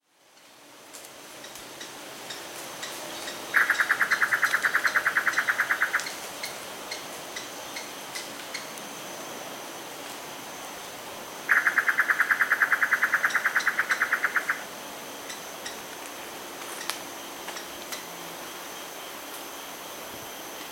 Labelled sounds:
Northern Slaty Antshrike (Thamnophilus punctatus)
- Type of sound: alarm call
- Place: Matoury, Sentier de La Mirande, French Guiana
- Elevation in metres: 20
- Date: 2019-06-10 10:30